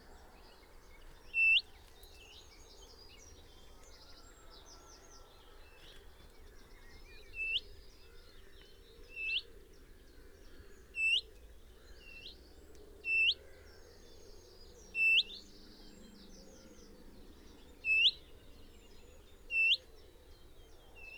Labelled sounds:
Willow Warbler (Phylloscopus trochilus)
- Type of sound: call